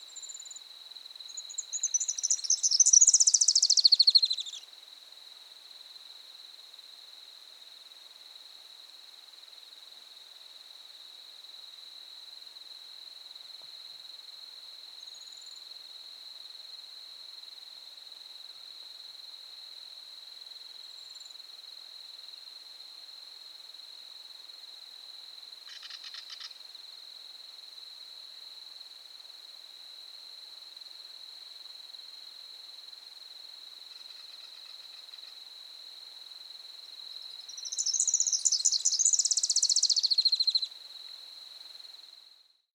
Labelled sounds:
Splendid Fairywren (Malurus splendens)